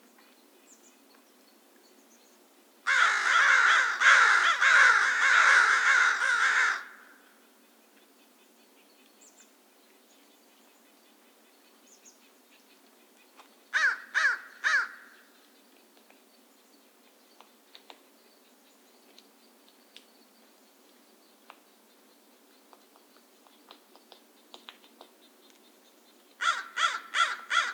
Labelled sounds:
American Crow (Corvus brachyrhynchos)
- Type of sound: call